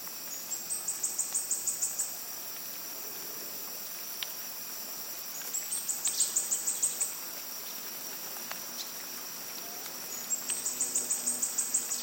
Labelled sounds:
Plain Flowerpecker (Dicaeum minullum)
- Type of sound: call
- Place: Dapu Township, Chiayi County, Taiwan
- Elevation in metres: 550
- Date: 2014-04-08 09:00